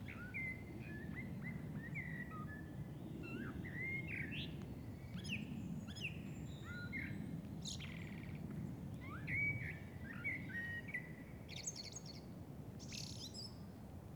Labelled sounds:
Common Blackbird (Turdus merula)
- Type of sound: song